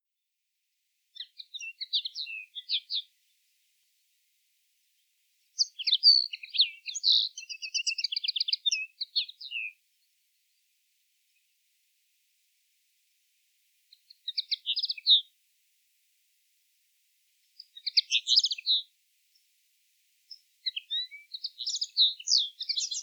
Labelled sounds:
Common Linnet (Linaria cannabina)
- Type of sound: song, subsong
- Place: Amtsvenn, Münsterland, Nordrhein-Westfalen, Germany
- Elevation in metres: 40
- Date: 2017-05-14 16:43